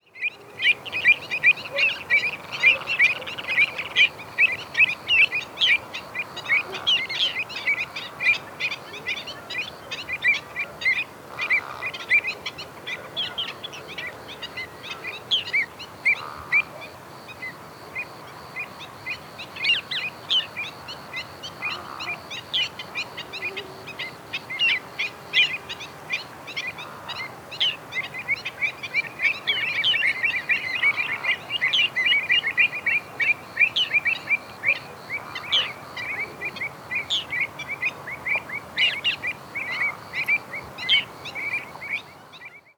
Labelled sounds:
Pied Avocet (Recurvirostra avosetta)
- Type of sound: call, flight call
- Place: Salinas da Ribeira do Almargem, Tavira, Faro, Portugal
- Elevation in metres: 0
- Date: 2020-05-20 21:04